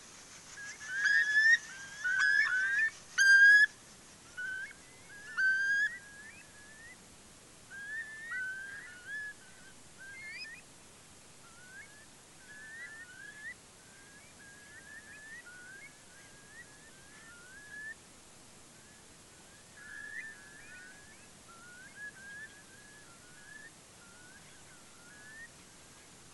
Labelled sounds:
Eurasian Curlew (Numenius arquata)
- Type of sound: nocturnal flight call